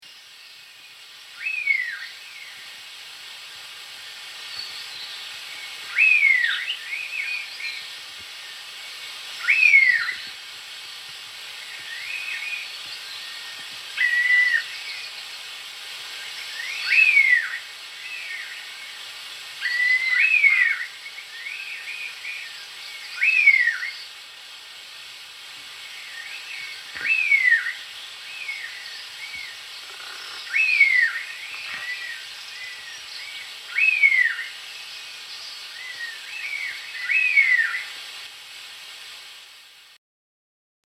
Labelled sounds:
Assam Laughingthrush (Trochalopteron chrysopterum)
- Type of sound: call
- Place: Chin Hills, Myanmar